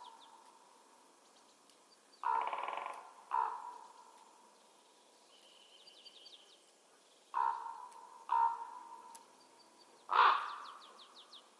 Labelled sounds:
Northern Raven (Corvus corax)
- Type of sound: call